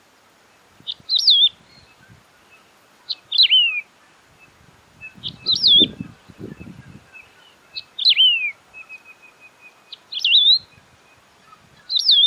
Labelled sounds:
Wedge-tailed Grass Finch (Emberizoides herbicola)
- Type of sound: song
- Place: Cocalzinho de Goiás, Goiás, Parque Estadual dos Pirineus, Brazil
- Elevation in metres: 1300
- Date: 2019-07-22 7:45